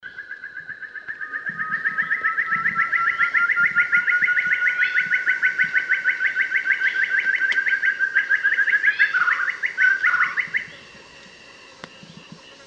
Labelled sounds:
Ferruginous Partridge (Caloperdix oculeus)
- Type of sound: song
- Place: Kaeng Krachan National Park, Ban Krang, KM 15-18, Phetchaburi, Thailand
- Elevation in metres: 320
- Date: 2015-03-12 14:00